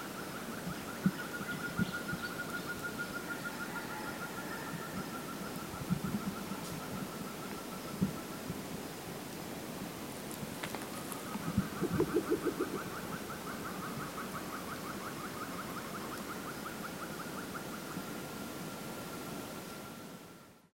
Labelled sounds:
Spectacled Owl (Pulsatrix perspicillata)
- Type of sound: song